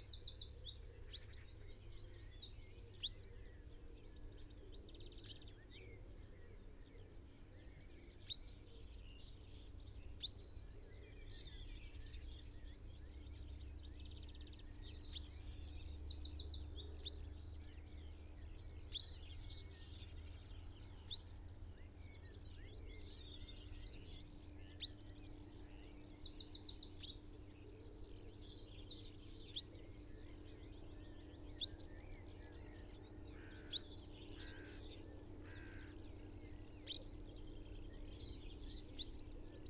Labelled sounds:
Western Yellow Wagtail (Motacilla flava)